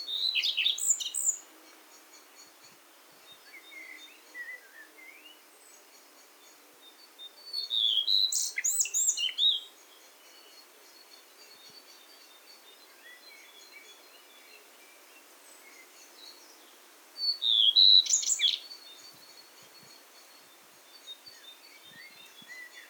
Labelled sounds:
Common Redstart (Phoenicurus phoenicurus)
- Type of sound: song